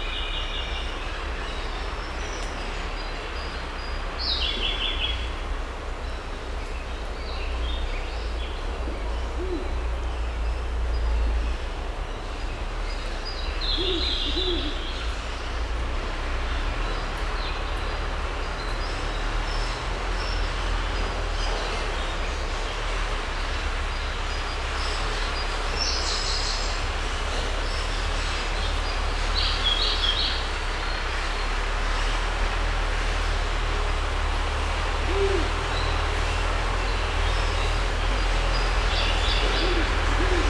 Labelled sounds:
Ural Owl (Strix uralensis)